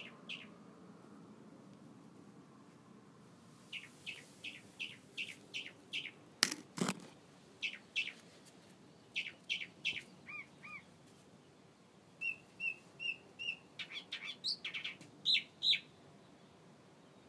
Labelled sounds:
Chalk-browed Mockingbird (Mimus saturninus)
- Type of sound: song